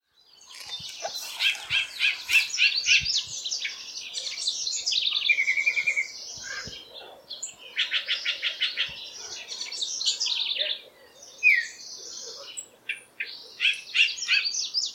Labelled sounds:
Yellow-breasted Chat (Icteria virens)
- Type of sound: song
- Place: Putah Creek Riparian Area, Davis, Yolo Cty, California, United States
- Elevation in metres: 20
- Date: 2019-04-28 09:30